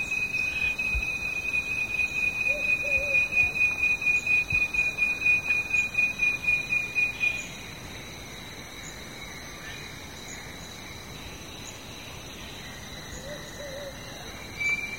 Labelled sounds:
Southern Nightingale-Wren (Microcerculus marginatus)
- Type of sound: Two songs